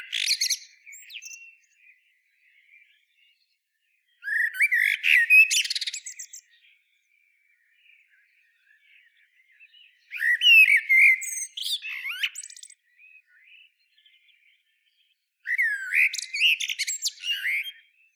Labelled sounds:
Common Blackbird (Turdus merula)
- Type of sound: song